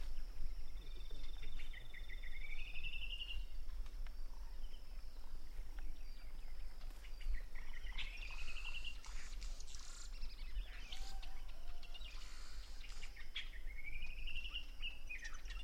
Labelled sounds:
African Yellow Warbler (Iduna natalensis)
- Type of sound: song
- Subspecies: massaica
- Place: Vwaza March Wildlife Reserve, Malawi
- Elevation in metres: 1170
- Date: 2009-10-08
- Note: Response to playback. Seen. First record for Vwaza Marsh Wildlife Reserve